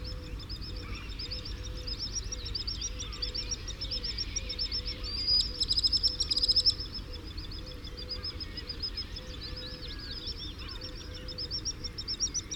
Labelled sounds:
Common Gull (Larus canus)